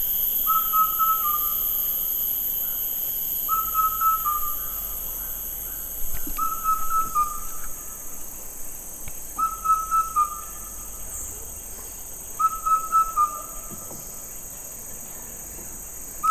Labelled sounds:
Indian Cuckoo (Cuculus micropterus)
- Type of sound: call